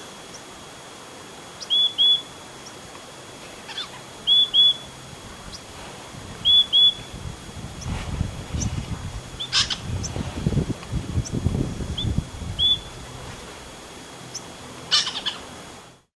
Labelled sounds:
Trinidad Euphonia (Euphonia trinitatis)
- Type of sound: song